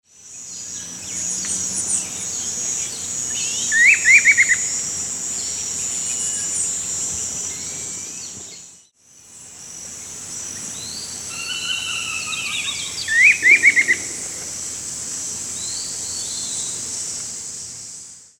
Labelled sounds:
Black-striped Woodcreeper (Xiphorhynchus lachrymosus)
- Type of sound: call
- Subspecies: lachrymosus
- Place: Esmeraldas: Humedal de Yalare, Ecuador
- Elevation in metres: 20
- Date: 2002-02-16 08:43